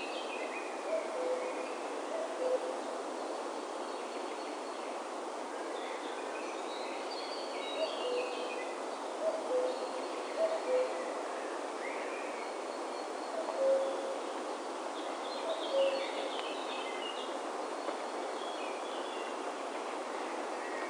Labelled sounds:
Common Cuckoo (Cuculus canorus)
- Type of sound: song